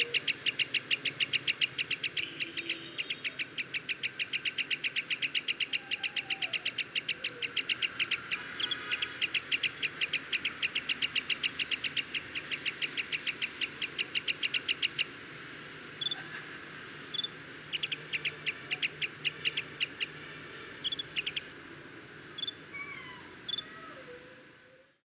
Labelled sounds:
Black-headed Sibia (Heterophasia desgodinsi)
- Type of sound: alarm call